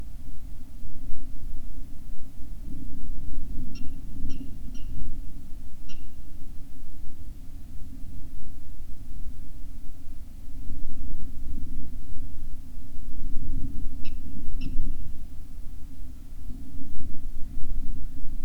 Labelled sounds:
Water Rail (Rallus aquaticus)
- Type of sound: nocturnal flight call
- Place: Orvelte, Midden-Drenthe, Drenthe, Netherlands
- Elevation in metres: 10
- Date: 2024-03-14 02:00